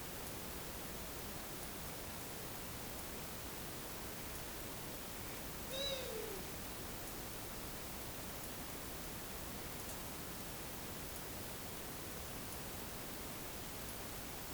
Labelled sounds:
Long-eared Owl (Asio otus)
- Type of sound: song